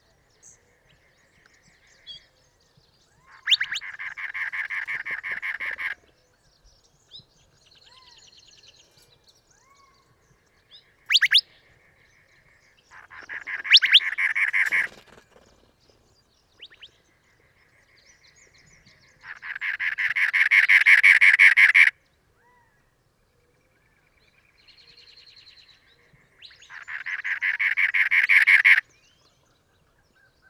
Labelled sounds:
Curve-billed Thrasher (Toxostoma curvirostre)